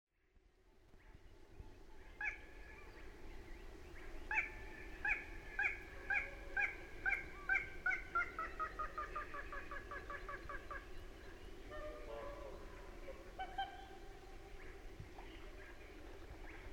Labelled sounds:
Little Crake (Zapornia parva)
- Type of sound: song
- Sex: male
- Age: adult
- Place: Uppsala, Uppsala län, Sweden
- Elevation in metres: 20
- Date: 2020-05-29 22:10